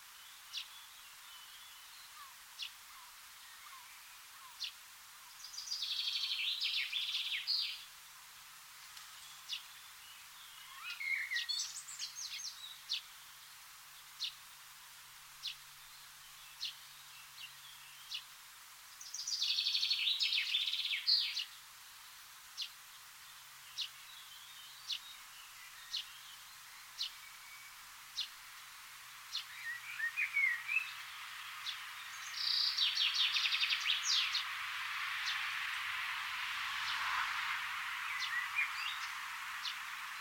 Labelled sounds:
Common Chaffinch (Fringilla coelebs)
- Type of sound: song